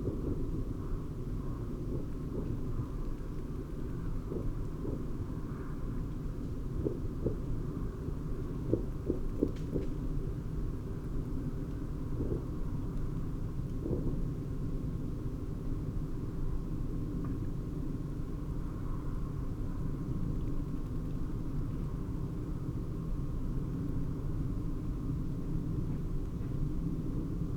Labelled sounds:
Tawny Owl (Strix aluco)
- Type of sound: call